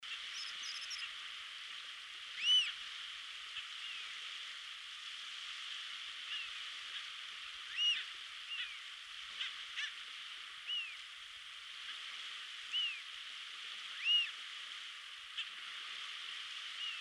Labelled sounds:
American Oystercatcher (Haematopus palliatus)
- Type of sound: alarm call
- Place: Parque Nacional da Lagoa do Peixe, Tavares, Rio Grande do Sul, Brazil
- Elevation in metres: 20
- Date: 2017-01-24 09:36